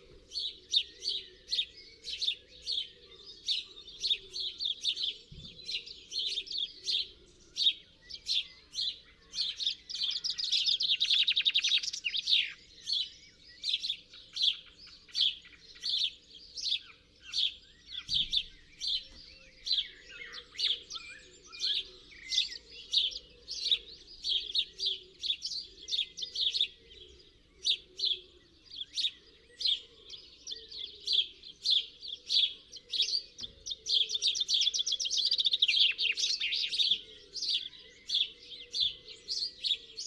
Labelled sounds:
House Sparrow (Passer domesticus)
- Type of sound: call